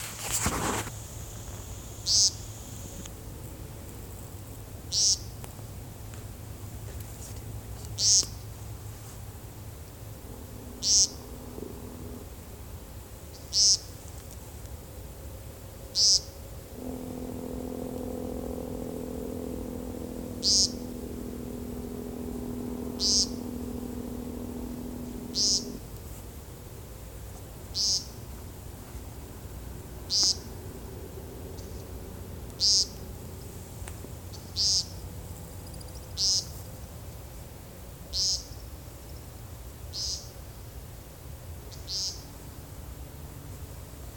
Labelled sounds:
American Woodcock (Scolopax minor)
- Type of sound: call
- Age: adult
- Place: Bunched Arrowhead Nature Preserve, Greenville County, South Carolina, United States
- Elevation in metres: 300
- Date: 2019-12-28 06:54